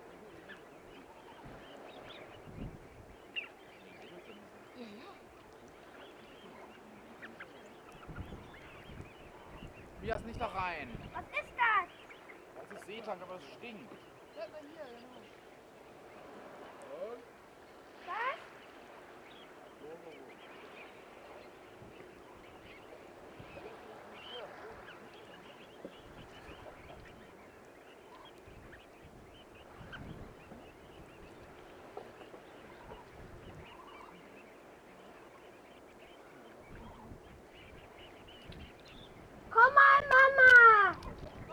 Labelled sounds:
Dunlin (Calidris alpina)